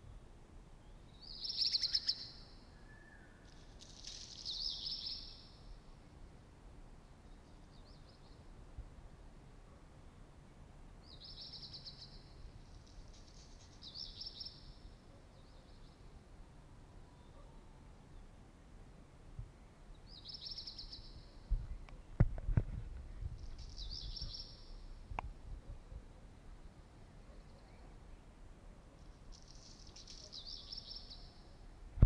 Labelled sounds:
Black Redstart (Phoenicurus ochruros)
- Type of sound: song